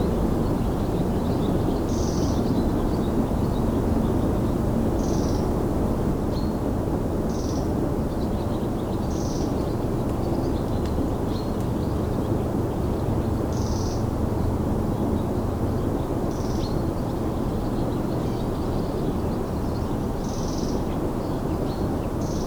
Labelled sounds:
Red-breasted Flycatcher (Ficedula parva)
- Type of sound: call